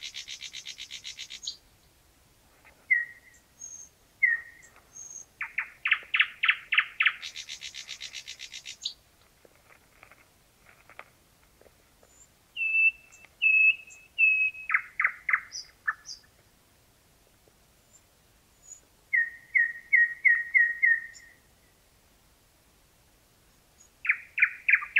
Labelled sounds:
Thrush Nightingale (Luscinia luscinia)
- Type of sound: song